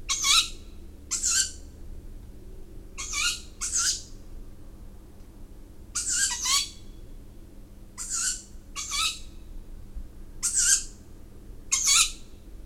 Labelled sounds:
Tawny Owl (Strix aluco)
- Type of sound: begging call